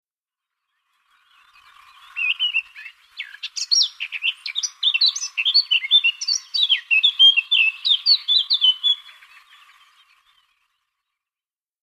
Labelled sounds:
Eurasian Blackcap (Sylvia atricapilla)
- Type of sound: song
- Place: Archea Feneos, Peloponnese, Peloponnisos Dytiki Ellada ke Ionio, Greece
- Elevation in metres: 875
- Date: 2013-05-03 07:30